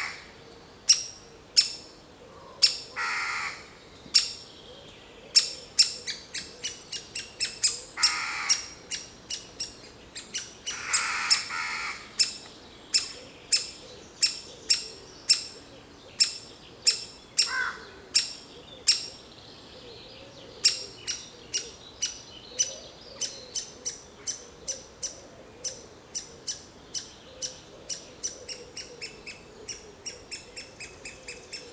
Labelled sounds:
Great Spotted Woodpecker (Dendrocopos major)